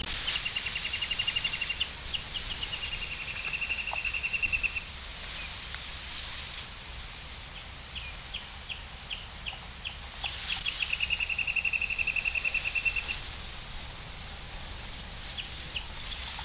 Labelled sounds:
Reed Parrotbill (Calamornis heudei)
- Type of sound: song